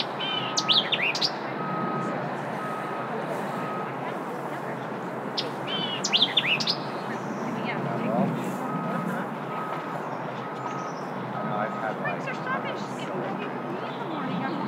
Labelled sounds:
White-eyed Vireo (Vireo griseus)
- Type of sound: song